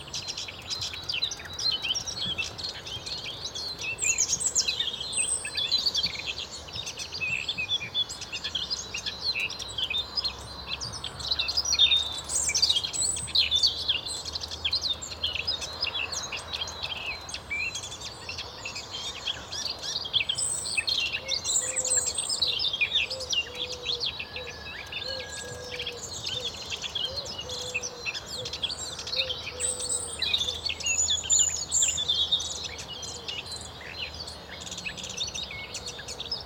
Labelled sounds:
Eurasian Blackcap (Sylvia atricapilla)
- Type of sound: subsong
- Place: Kalmthout, Antwerpen, Vlaanderen, Belgium
- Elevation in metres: 20
- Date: 2020-04-18 00:00